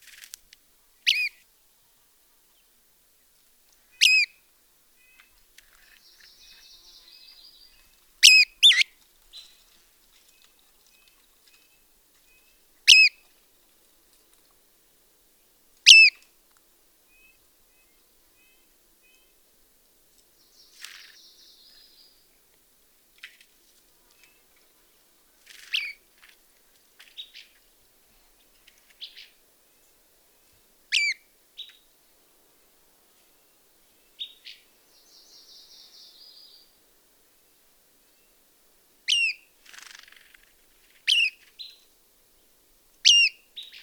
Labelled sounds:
Hammond's Flycatcher (Empidonax hammondii)
- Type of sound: call
- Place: Spring Gulch, Chaffee Co., Colorado, United States
- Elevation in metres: 2500
- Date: 2012-05-30 10:30